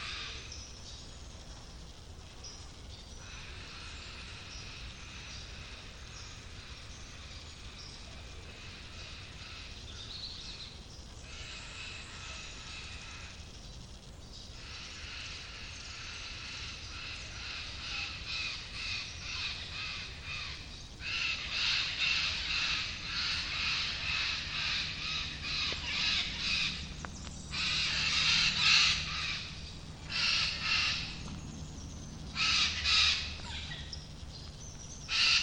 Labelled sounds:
Chestnut-fronted Macaw (Ara severus)